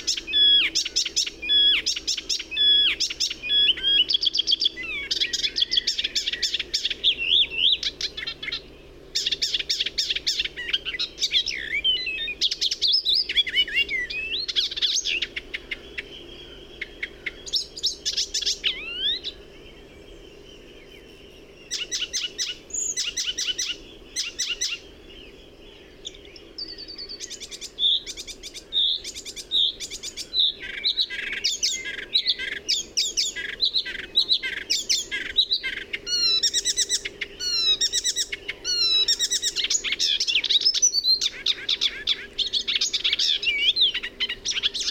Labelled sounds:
Icterine Warbler (Hippolais icterina)
- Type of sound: song